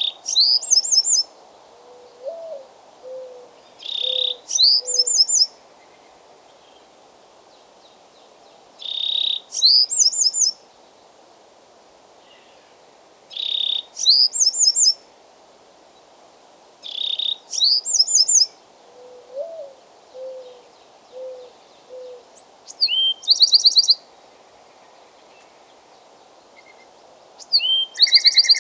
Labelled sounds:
Bewick's Wren (Thryomanes bewickii)
- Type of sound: song